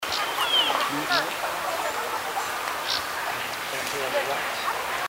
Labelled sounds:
Rufous-vented Yuhina (Yuhina occipitalis)
- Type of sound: call
- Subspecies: occipitalis
- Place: Lamperi Royal Botanical Park, Bhutan
- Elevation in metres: 2800
- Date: 2012-11-06 14:30
- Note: A large group of Yuhinas and Red-billed Leiothrix here moving about the foliage at the edge of the gardens